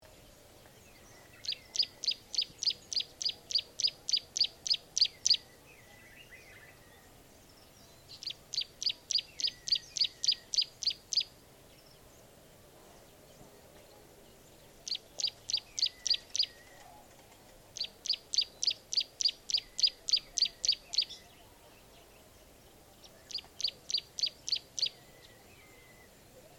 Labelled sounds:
Tawny-flanked Prinia (Prinia subflava)
- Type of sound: song
- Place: Makoko Language School, near Musoma, Tanzania
- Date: 2007-04-15